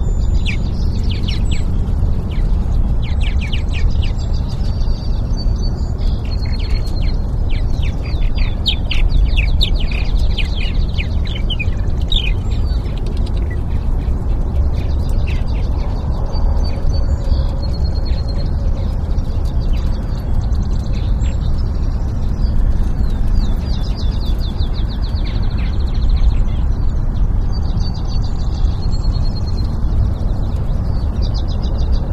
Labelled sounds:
Purple Martin (Progne subis)